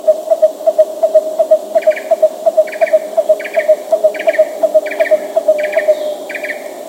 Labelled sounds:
Golden-whiskered Barbet (Psilopogon chrysopogon)
- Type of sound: call
- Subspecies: laetus
- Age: adult
- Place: Ayer Keroh Botanical Garden, Melaka, Peninsular Malaysia, Malaysia
- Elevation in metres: 30
- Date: 2022-12-07 17:30